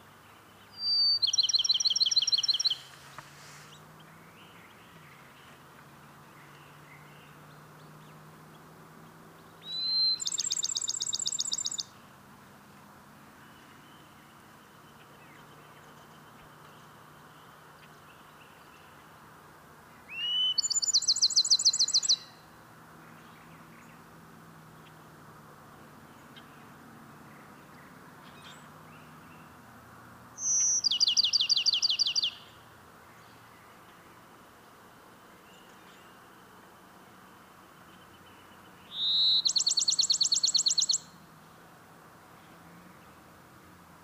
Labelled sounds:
Bachman's Sparrow (Peucaea aestivalis)
- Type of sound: song